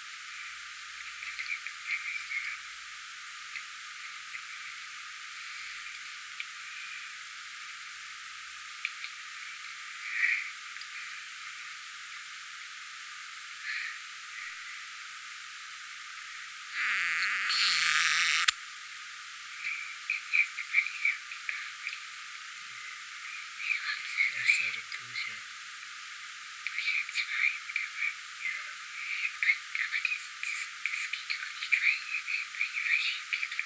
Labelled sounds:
Poecilimon pulcher
- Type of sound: calling song